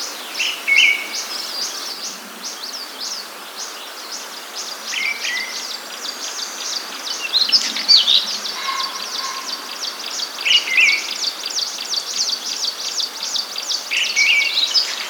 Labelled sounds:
Grey-sided Thrush (Turdus feae)
- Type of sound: song